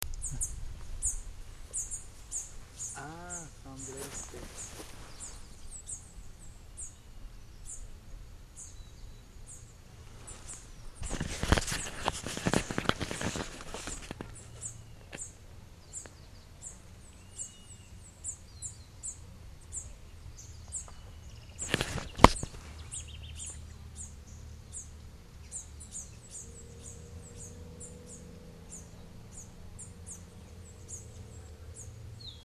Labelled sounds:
Scrub Tanager (Stilpnia vitriolina)
- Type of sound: call
- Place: Laguna de Pedro Palo, Cundinamarca, Colombia
- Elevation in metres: 1750
- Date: 2009-10-13 10:00